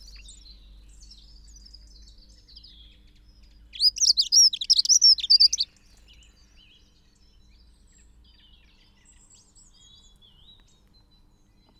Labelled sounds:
Dunnock (Prunella modularis)
- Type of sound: song